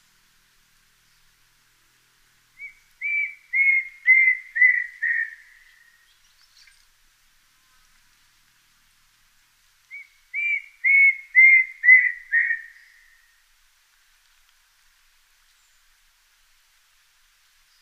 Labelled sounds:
Ocellated Quail (Cyrtonyx ocellatus)
- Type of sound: call